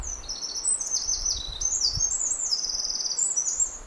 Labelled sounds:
Eurasian Wren (Troglodytes troglodytes)
- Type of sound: song
- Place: Mount Sylvia, Taiwan
- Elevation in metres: 3500
- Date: 2020-06-23 11:30